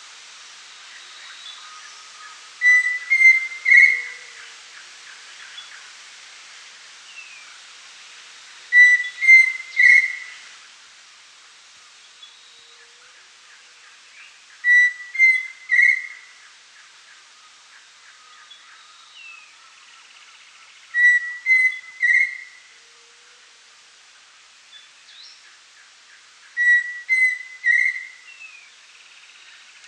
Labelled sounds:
Pheasant Cuckoo (Dromococcyx phasianellus)
- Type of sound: song